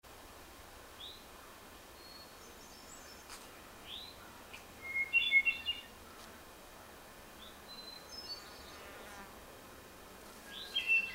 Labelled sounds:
Hermit Thrush (Catharus guttatus)
- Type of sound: song
- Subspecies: faxoni
- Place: Cherohala Skyway, Huckleberry Knob, Nantahala National Forest, North Carolina, United States
- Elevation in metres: 1700
- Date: 2013-06-08 14:00
- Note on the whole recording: Believe this to be the same male I've had here since 2009, not sure if he's ever had a mate but he's been at this territory for too long not to. You'd think he'd move on if he had no luck. Song structure hasn't changed much. Heard him singing when we got to his territory but on the far side of it. I used playback of one of his previous years songs and he came in to investigate then moved off back into the open birch woodland where he began to sing again. I followed him in recording as I went so the recording sounds soft at first though he's never been a loud singer but as I was able to get a bit closer his song became louder as he got into the act of singing. Though never more that 100 meters from me he didn't really lay into his song till near the end